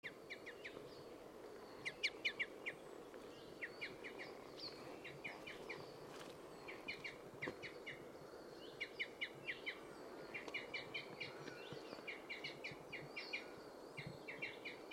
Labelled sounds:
Scottish Crossbill (Loxia scotica)
- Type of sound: alarm call
- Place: Sgeith Chùrr, Highland, Scotland, United Kingdom
- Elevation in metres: 220
- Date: 2020-04-02 17:48